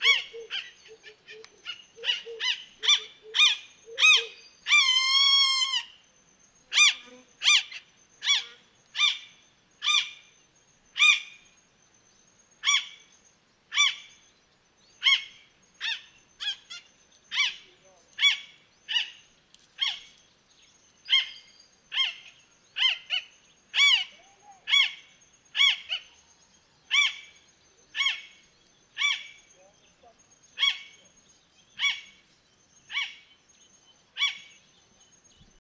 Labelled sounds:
Long-crested Eagle (Lophaetus occipitalis)
- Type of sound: call
- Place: Gibe Gorge, Ethiopia
- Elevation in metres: 1600
- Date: 2015-01-12 08:50
- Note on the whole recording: calls in response to playback from the same bird as in XC268790